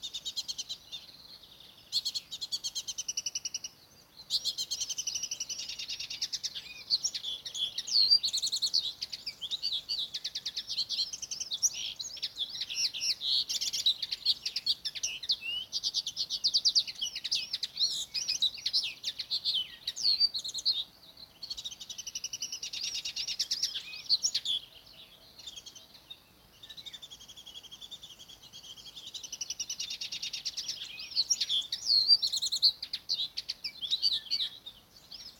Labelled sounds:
Common Linnet (Linaria cannabina)
- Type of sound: song